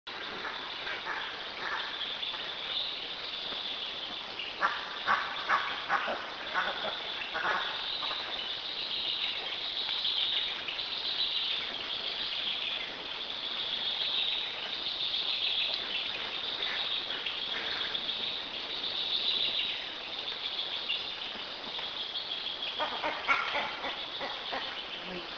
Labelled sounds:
Boat-billed Heron (Cochlearius cochlearius)
- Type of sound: song
- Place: Serra do Pardo National Park, near Pontal river., Brazil
- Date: 2009-05-14 15:20